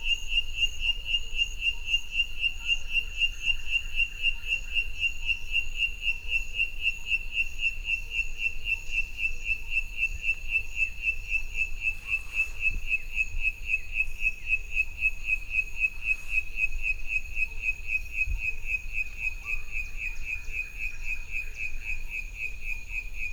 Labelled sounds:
Olive-green Camaroptera (Camaroptera chloronota)
- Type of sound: song